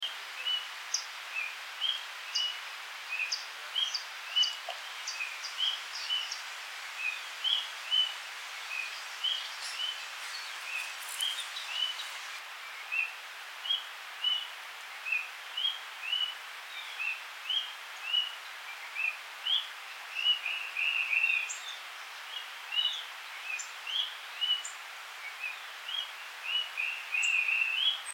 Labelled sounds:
White-starred Robin (Pogonocichla stellata)
- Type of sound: song
- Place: Woodbush Forest Reserve, Mopani, Limpopo, South Africa
- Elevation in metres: 1400
- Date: 2019-01-05 06:35